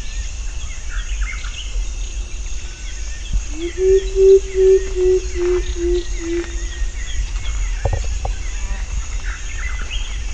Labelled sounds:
Black-throated Coucal (Centropus leucogaster)
- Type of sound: song